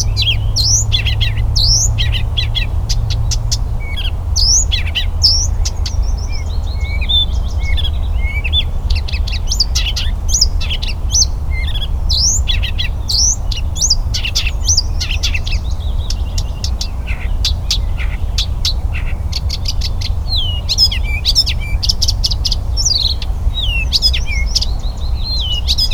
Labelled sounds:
Blyth's Reed Warbler (Acrocephalus dumetorum)
- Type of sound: song